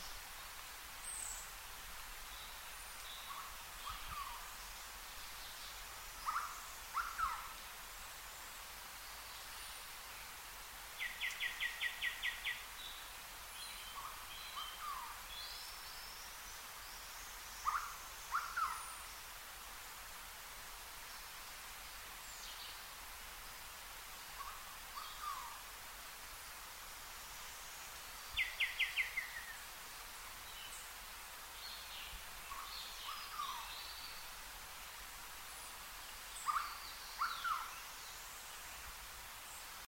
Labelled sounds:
White-winged Becard (Pachyramphus polychopterus)
- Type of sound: song